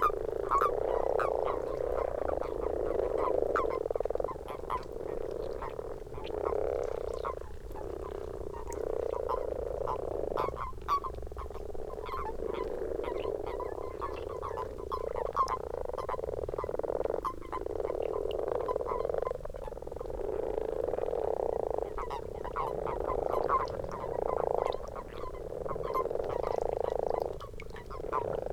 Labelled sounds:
Common Frog (Rana temporaria)
- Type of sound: advertisement call